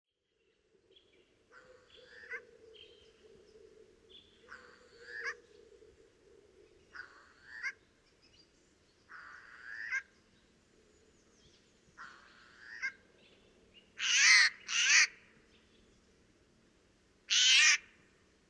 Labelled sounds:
Eurasian Jay (Garrulus glandarius)
- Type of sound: call
- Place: Åstarpe mosse, Skåne County, Sweden
- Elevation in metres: 190
- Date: 2022-03-22 06:30